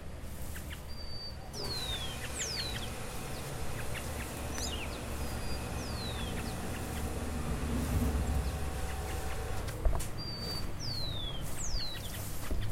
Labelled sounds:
Great Thrush (Turdus fuscater)